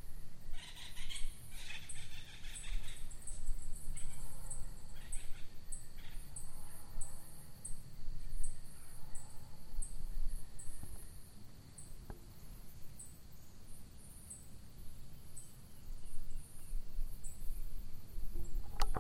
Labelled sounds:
Acorn Woodpecker (Melanerpes formicivorus)